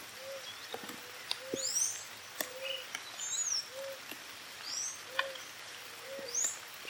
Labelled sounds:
Ruddy Ground Dove (Columbina talpacoti)
- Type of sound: song
- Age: adult
- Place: Cidelândia, Reserva da Suzano, Maranhão: BR, Brazil
- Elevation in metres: 320
- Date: 2022-12-03 8:29
- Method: in the hand